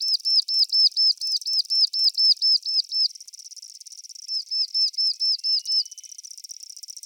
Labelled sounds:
Rufous-eared Warbler (Malcorus pectoralis)
- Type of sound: call
- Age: adult
- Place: Emthanjeni Local Municipality, Bo-Karoo, Northern Cape, South Africa
- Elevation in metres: 1300
- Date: 2020-10-16 16:00